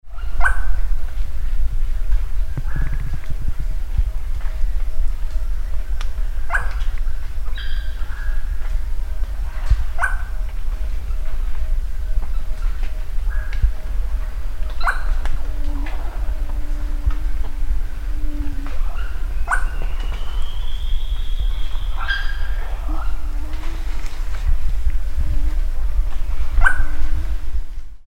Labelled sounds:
Striated Antthrush (Chamaeza nobilis)
- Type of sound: call
- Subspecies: nobilis
- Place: ARCC, Madre de Dios, Peru
- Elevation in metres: 150
- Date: 2009-07-25 17:30